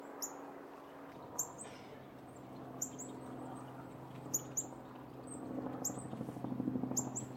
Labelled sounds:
Northern Cardinal (Cardinalis cardinalis)
- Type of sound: call
- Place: New York, New York County, New York, United States
- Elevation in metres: 20
- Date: 2018-12-09 16:00